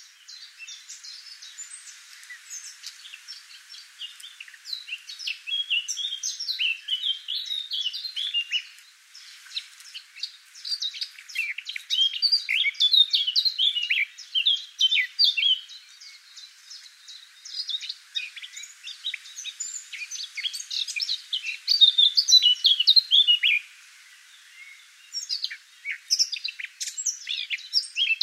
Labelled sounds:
Eurasian Blackcap (Sylvia atricapilla)
- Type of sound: song